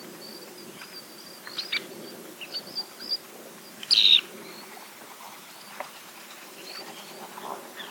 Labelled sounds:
Dunlin (Calidris alpina)
- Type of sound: flight call
- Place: Saintes-Maries-de-la-Mer, Bouches-du-Rhône, Provence-Alpes-Côte d'Azur, France
- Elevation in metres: 0
- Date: 2017-08-15 07:00